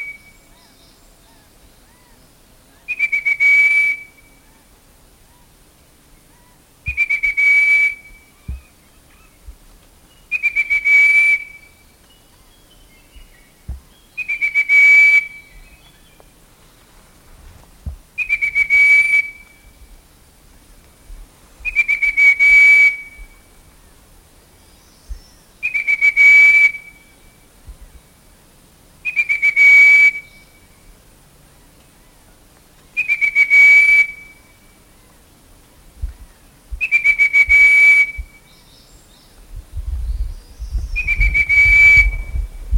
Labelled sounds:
Rusty-breasted Wren-Babbler (Gypsophila rufipectus)
- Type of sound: song